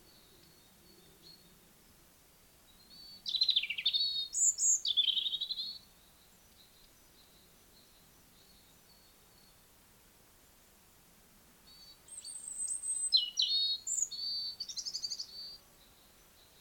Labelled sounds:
European Robin (Erithacus rubecula)
- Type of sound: song